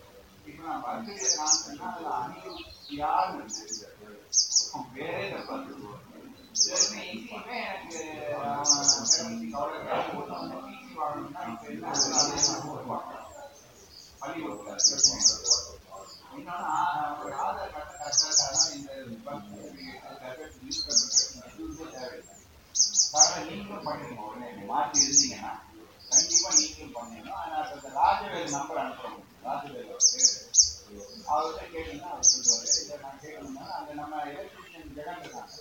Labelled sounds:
Purple-rumped Sunbird (Leptocoma zeylonica)
- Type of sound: call, song
- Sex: female, male
- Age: adult
- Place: Bengaluru, Ramanagara, Karnataka, India
- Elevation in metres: 850
- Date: 2021-10-20 14:30